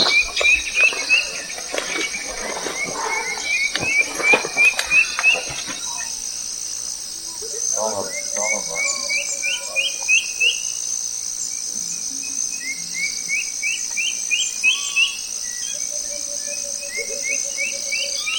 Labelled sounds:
Philippine Drongo-Cuckoo (Surniculus velutinus)
- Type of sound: song
- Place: PICOP, Bislig, Mindanao, Philippines
- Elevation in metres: 160
- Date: 2015-01-24 09:00